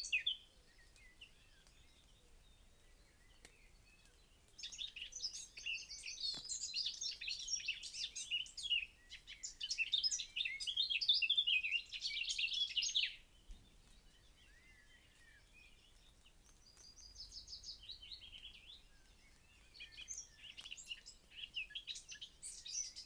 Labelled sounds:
Eurasian Blackcap (Sylvia atricapilla)
- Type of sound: song